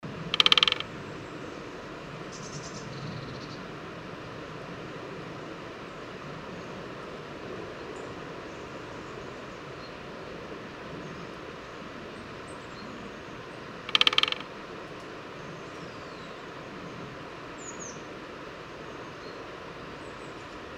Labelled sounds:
Great Spotted Woodpecker (Dendrocopos major)
- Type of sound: drumming
- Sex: male
- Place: Callús, El Bages, Catalunya, Spain
- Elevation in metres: 240
- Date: 2017-10-22 09:40